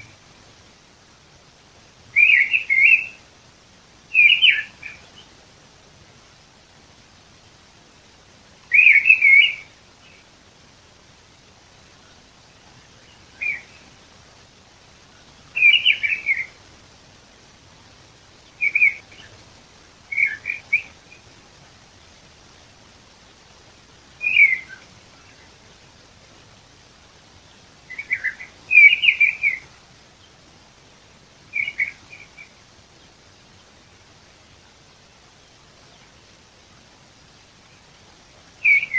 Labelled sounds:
Mistle Thrush (Turdus viscivorus)
- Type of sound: song